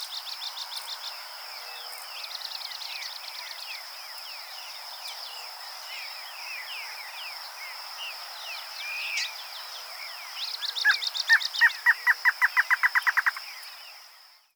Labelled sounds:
Northern Slaty Antshrike (Thamnophilus punctatus)
- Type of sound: song